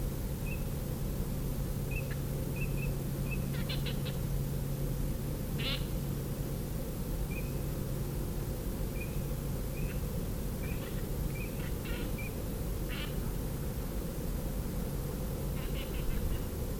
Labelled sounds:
Eurasian Teal (Anas crecca)
- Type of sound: flight call, nocturnal flight call
- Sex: female, male
- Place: Grenen, Skagen, Frederikshavn Municipality, North Denmark Region, Denmark
- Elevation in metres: 0
- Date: 2018-05-08 22:04
- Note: Calls of a male and female in flight. Recorded using Audiomoth